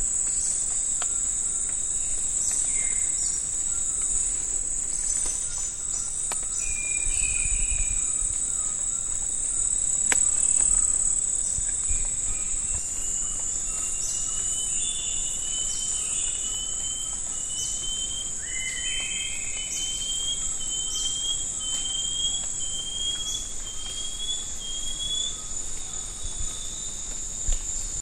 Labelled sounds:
Banded Antbird (Dichrozona cincta)
- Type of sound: song